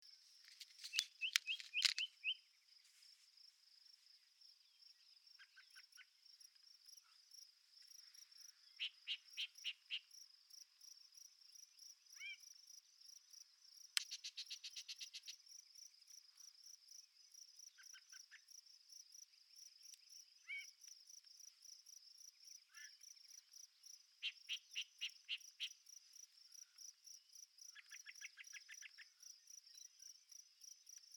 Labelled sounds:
Yellow-breasted Chat (Icteria virens)
- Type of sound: song
- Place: Fort Collins, Larimer County, Colorado, United States
- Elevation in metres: 1600
- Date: 2016-06-12 08:30